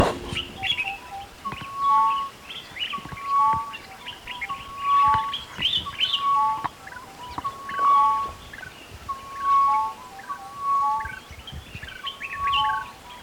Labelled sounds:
Tropical Boubou (Laniarius major)
- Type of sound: song
- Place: Meiganga, Cameroon
- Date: 1999-02-19